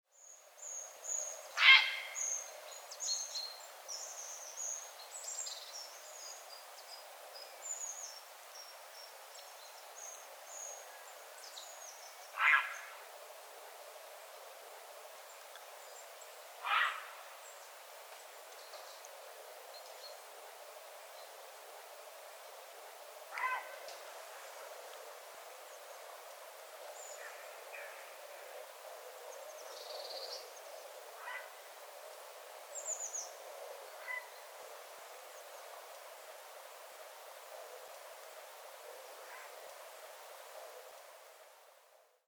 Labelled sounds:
Grey Heron (Ardea cinerea)
- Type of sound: call
- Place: Grote Bos, Meijendel, Wassenaar, ZH, Netherlands
- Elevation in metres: 10
- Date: 2014-09-08 08:43
- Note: Single bird passing overhead